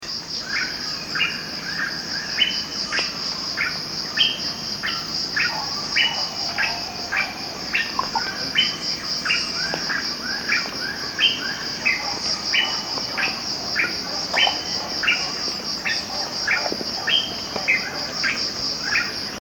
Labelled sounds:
Asian Red-eyed Bulbul (Pycnonotus brunneus)
- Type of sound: song
- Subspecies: brunneus
- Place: Sabah: Sepilok, Borneo, Malaysia
- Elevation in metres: 30
- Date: 1996-07-24 05:30
- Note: Ref.: Borneo1: 8:14-8:33